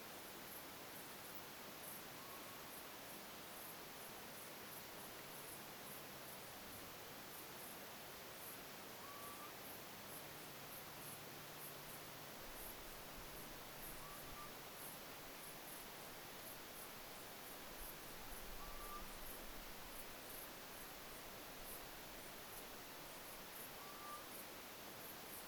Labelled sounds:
Little Owl (Athene noctua)
- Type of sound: call